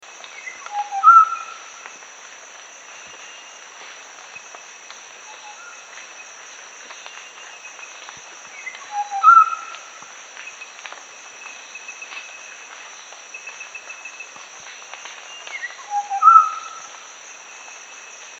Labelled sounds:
Western Oriole (Oriolus brachyrynchus)
- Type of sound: song
- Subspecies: brachyrynchus
- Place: Ankasa NR, Ghana
- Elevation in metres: 100
- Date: 2016-04-10